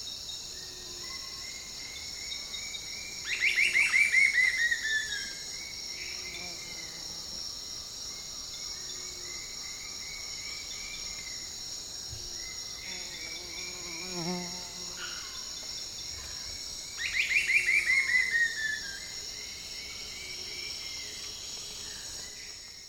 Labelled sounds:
Amazonian Barred Woodcreeper (Dendrocolaptes certhia)